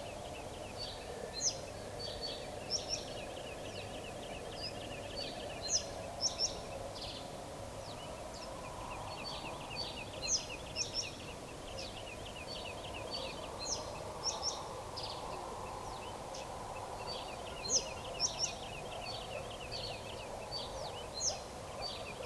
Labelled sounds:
Common Reed Bunting (Emberiza schoeniclus)
- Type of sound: song